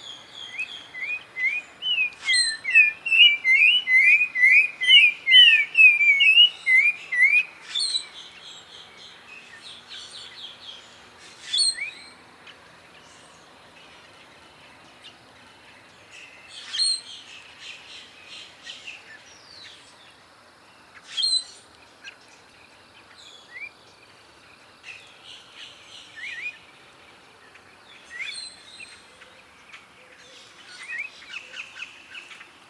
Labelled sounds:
Spot-breasted Oriole (Icterus pectoralis)